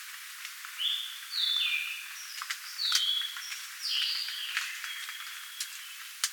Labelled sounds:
Spot-throat (Modulatrix stictigula)
- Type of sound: song
- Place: Dibililo camp, Mafwemiro forest, Mpwapwa, Dodoma Region, Tanzania
- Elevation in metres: 1972
- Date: 2019-06-03 08:01